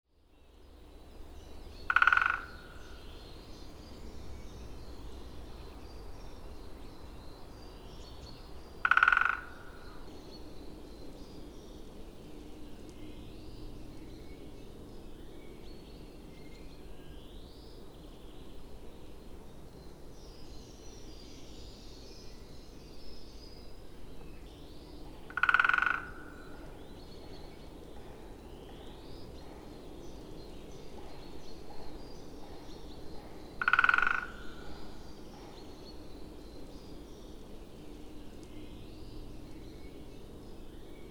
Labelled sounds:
Great Spotted Woodpecker (Dendrocopos major)
- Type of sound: drumming
- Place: Linå Vesterskov, Laven, Silkeborg Municipality, Central Denmark Region, Denmark
- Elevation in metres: 60
- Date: 2009-04-09 13:00